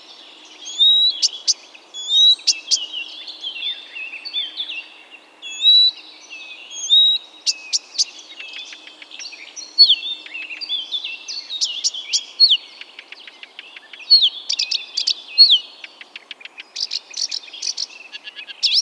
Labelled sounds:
Blyth's Reed Warbler (Acrocephalus dumetorum)
- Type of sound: song